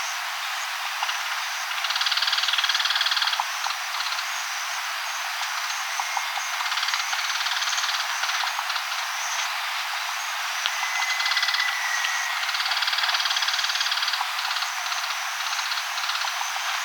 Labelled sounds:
Striated Softtail (Thripophaga macroura)
- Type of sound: call
- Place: Boa Nova, Wet Forest, state of Bahia, Brazil
- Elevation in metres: 700
- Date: 2004-09-16 00:00